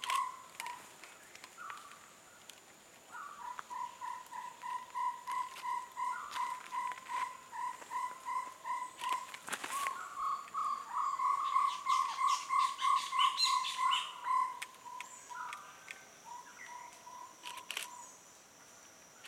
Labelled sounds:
Chestnut-backed Owlet (Glaucidium castanotum)
- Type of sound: call